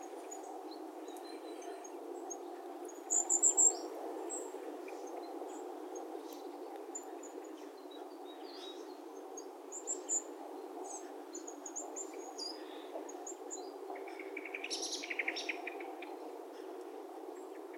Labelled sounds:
Goldcrest (Regulus regulus)
- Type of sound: call